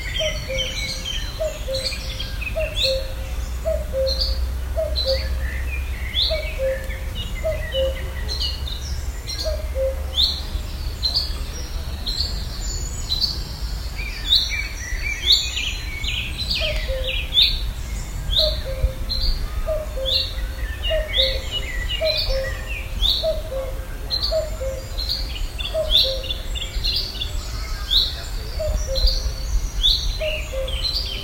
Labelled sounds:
Common Cuckoo (Cuculus canorus)
- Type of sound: call